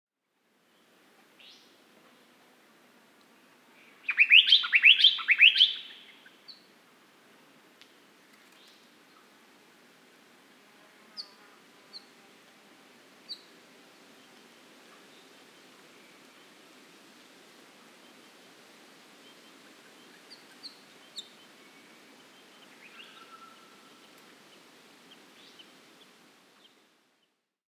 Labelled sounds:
White-plumed Honeyeater (Ptilotula penicillata)
- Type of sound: call, song
- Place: The Pilliga, New South Wales, Australia
- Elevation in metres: 320
- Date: 2020-06-28 11:00